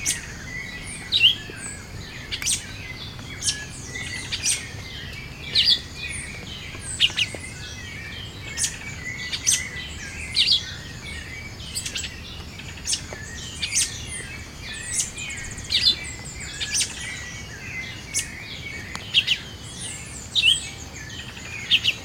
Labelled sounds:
Lemon-rumped Tanager (Ramphocelus icteronotus)
- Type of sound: dawn song